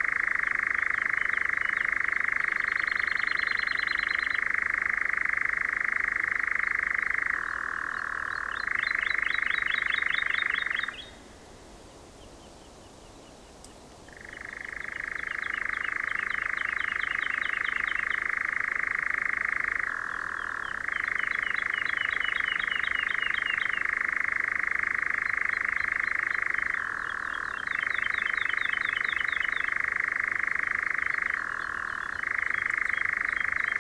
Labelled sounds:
European Nightjar (Caprimulgus europaeus)
- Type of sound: song